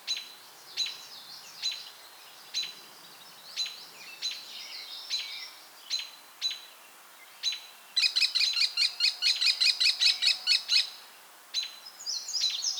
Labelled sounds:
American Kestrel (Falco sparverius)
- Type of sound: call